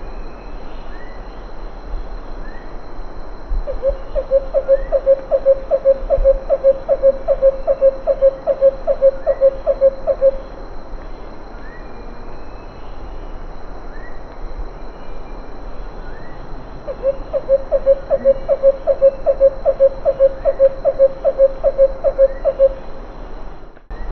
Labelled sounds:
Golden-whiskered Barbet (Psilopogon chrysopogon)
- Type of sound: song